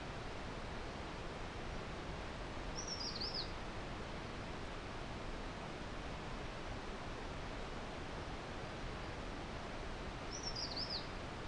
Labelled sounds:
Chestnut-headed Tesia (Cettia castaneocoronata)
- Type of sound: song